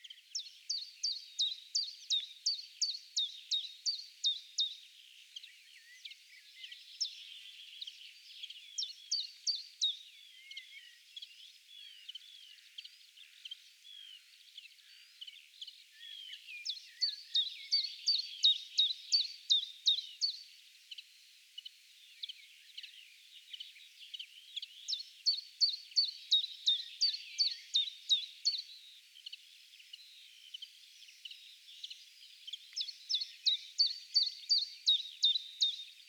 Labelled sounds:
Common Chiffchaff (Phylloscopus collybita)
- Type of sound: song
- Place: Gedser, Gedser bird observatory and ringing station (GFU), Denmark
- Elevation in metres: 2
- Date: 2010-06-27 06:47
- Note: Note the muffled (“preep preep” or “three(d) three(d)”notes in-between - in the late breeding season this type of call can be heard from most birds